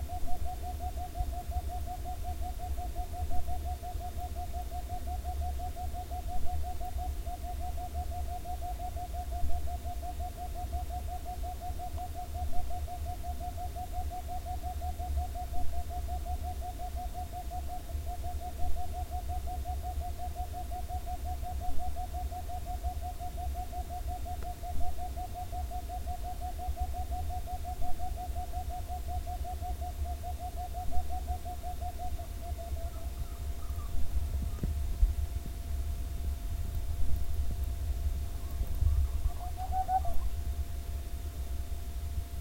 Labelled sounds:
Boreal Owl (Aegolius funereus)
- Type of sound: subsong